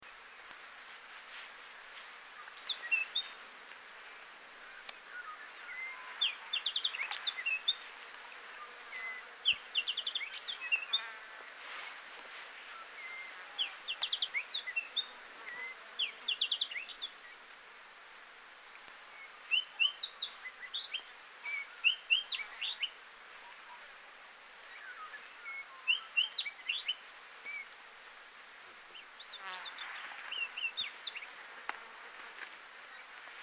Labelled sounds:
Rufous Fieldwren (Calamanthus campestris)
- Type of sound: song
- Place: Little Desert, Hindmarsh Shire, Victoria, Australia
- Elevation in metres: 160
- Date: 2015-10-18 18:40
- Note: Same bird as XC407674